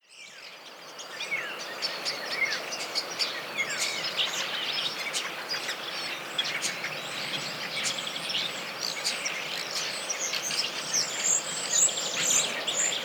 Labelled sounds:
Common Starling (Sturnus vulgaris)
- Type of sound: song
- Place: Haeska, Matsalu National Park, Estonia
- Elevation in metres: 10
- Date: 2017-04-06 18:07